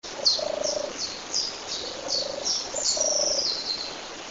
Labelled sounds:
European Turtle Dove (Streptopelia turtur)
- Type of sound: song
- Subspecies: turtur
- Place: Domaine du Rey, Lignairolles, France
- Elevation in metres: 225
- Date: 2008-05-16